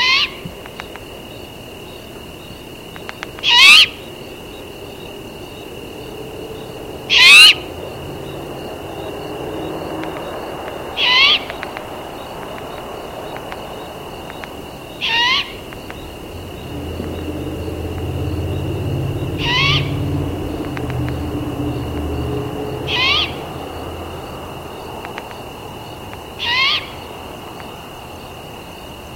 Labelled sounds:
Great Horned Owl (Bubo virginianus)
- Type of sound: call